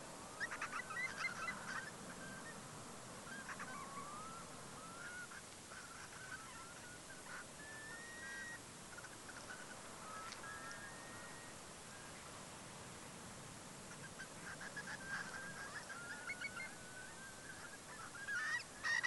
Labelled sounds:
Eurasian Whimbrel (Numenius phaeopus)
- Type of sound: chatter